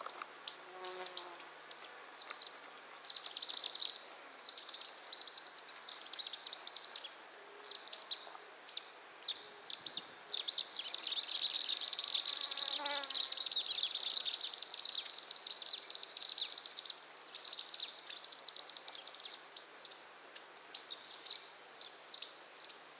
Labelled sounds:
Pale-rumped Swift (Chaetura egregia)
- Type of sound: call, song
- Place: road to Piso Firme, San Ignacio, José Miguel de Velasco, Santa Cruz Department, Bolivia
- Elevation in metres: 220
- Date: 2021-05-19 15:51
- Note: As far we were able to identify the majority of the Swifts were Pale-rumped but there might have been also Grey-rumped amongst them. There was a flock of about 50 birds staying near a small pond